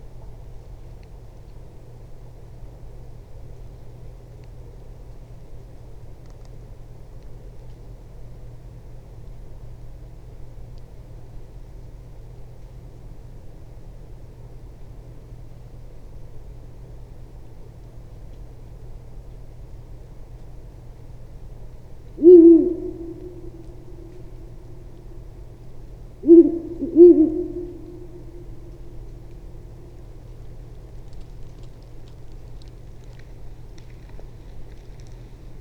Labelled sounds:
Ural Owl (Strix uralensis)
- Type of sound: song